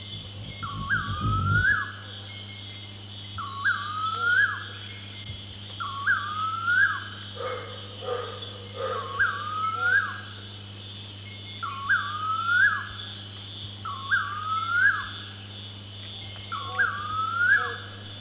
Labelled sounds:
Silky-tailed Nightjar (Antrostomus sericocaudatus)
- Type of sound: call
- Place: Cocha Cashu Biological Station, Manu National Park, Peru
- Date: 2001-09-30
- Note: series loud calls after playback. Habitat: Evergreen lowland forest, Flood plain forest. Ref: CC9B020